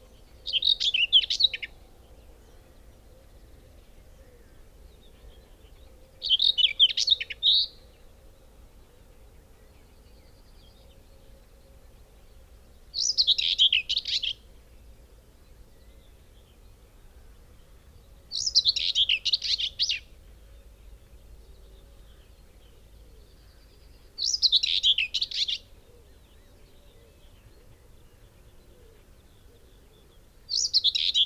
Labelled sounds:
Common Whitethroat (Curruca communis)
- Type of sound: song